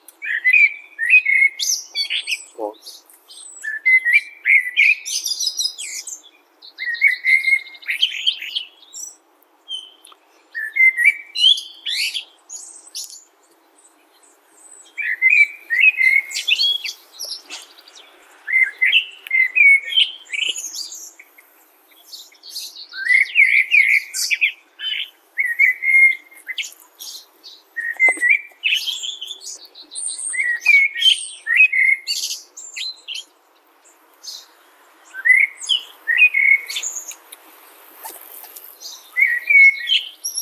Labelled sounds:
Common Blackbird (Turdus merula)
- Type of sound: song